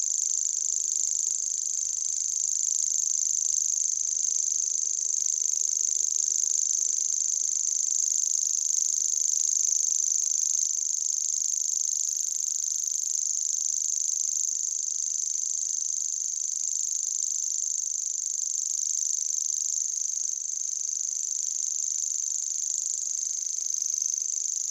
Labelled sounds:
Common Grasshopper Warbler (Locustella naevia)
- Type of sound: song